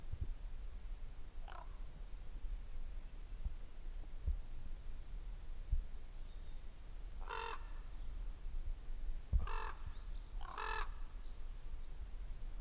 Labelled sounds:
Northern Raven (Corvus corax)
- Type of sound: call
- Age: adult
- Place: Arrondissement de Châteaulin (near Saint-Goazec), Finistère, Bretagne, France
- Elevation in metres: 260
- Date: 2023-02-04 10:59